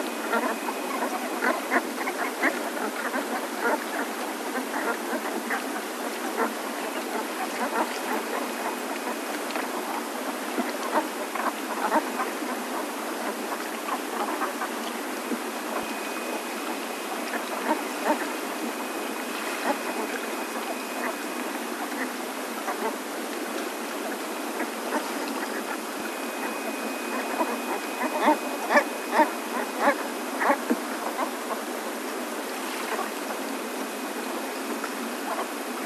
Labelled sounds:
Brant Goose (Branta bernicla)
- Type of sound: call